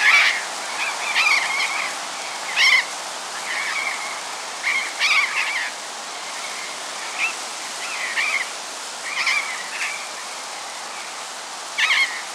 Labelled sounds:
Burrowing Parrot (Cyanoliseus patagonus)